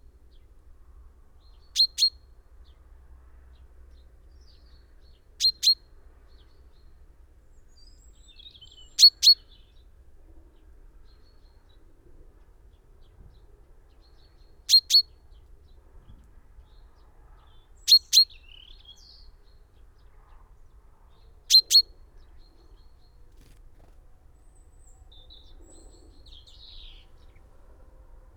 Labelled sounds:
Common Chaffinch (Fringilla coelebs)